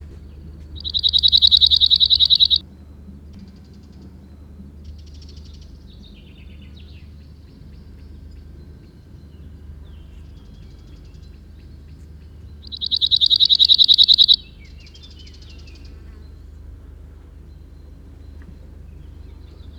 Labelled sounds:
Cirl Bunting (Emberiza cirlus)
- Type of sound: song
- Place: Cala Moresca, Monte Argentario, Grosseto, Italy
- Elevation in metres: 200
- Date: 2010-07-20 06:00
- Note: a slow song